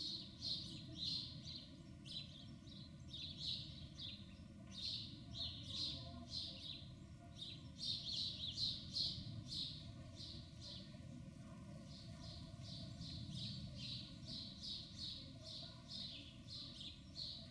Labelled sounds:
House Sparrow (Passer domesticus)